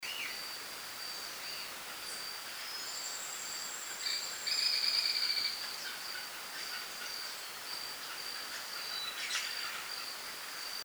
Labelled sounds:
Philippine Pygmy Woodpecker (Yungipicus maculatus)
- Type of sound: call
- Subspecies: fulvifasciatus
- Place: New Bataan, Compostela Valley, Davao Region, Philippines
- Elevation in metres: 1300
- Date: 2020-02-12 13:05